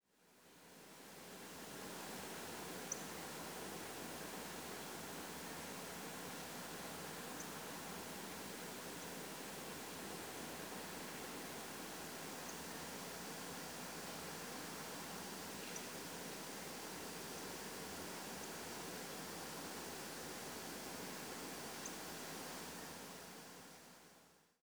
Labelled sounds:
Little Bunting (Emberiza pusilla)
- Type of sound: nocturnal flight call
- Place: Tianlin Community, Shanghai, China
- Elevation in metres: 10
- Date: 2024-02-19 02:39
- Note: unattended recording, urban habitat most likely ID